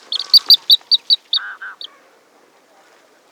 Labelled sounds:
Little Stint (Calidris minuta)
- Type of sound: flight call
- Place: Zavkhan, Uvs, Mongolia
- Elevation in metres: 1100
- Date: 2022-09-06 07:30